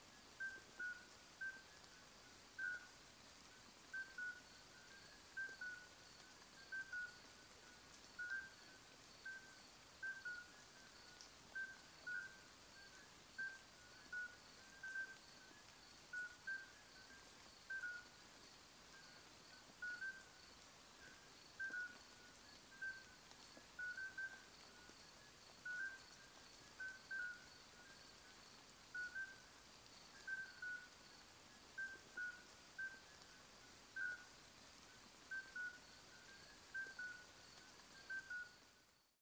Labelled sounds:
Iberian Midwife Toad (Alytes cisternasii)
- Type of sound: advertisement call